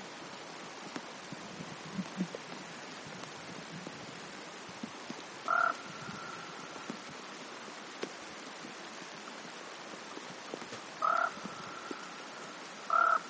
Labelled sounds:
Northern Raven (Corvus corax)
- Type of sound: call